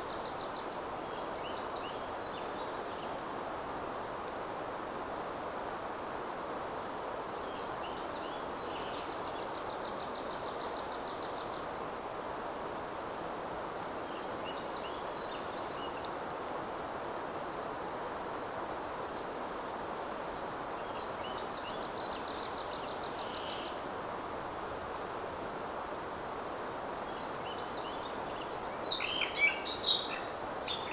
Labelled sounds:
Arctic Warbler (Phylloscopus borealis)
- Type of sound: song